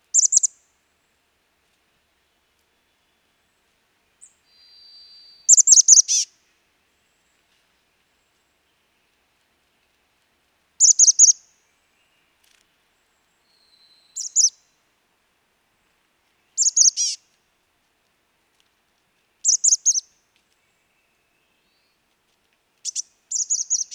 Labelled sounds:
Chestnut-backed Chickadee (Poecile rufescens)
- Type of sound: call